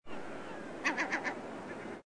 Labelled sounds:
Yellow-legged Gull (Larus michahellis)
- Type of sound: song
- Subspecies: atlantis
- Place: Montaña Clara, Lanzarote, Las Palmas, Canary Islands, Spain
- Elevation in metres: 200
- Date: 2020-02-06 07:00